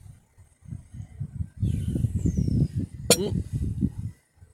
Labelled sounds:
Eurasian Penduline Tit (Remiz pendulinus)
- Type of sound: flight call
- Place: Ottenby, Mörbylånga Municipality, Kalmar län, Sweden
- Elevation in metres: 0
- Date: 2023-10-05 15:00